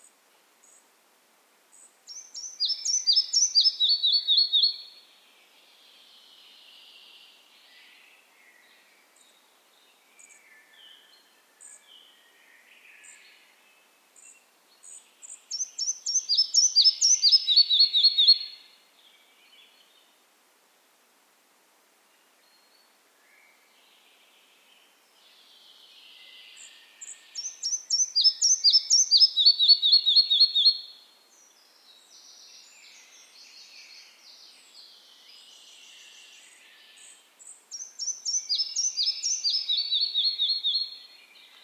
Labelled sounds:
Red-breasted Flycatcher (Ficedula parva)
- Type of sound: song